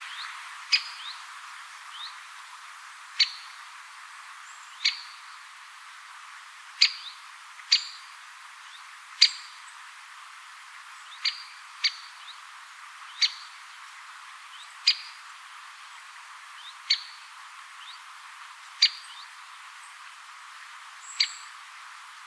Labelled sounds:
Great Spotted Woodpecker (Dendrocopos major)
- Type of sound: alarm call
- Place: Augsburg - Siebentischwald, Germany
- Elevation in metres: 500
- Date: 2012-09-08 08:00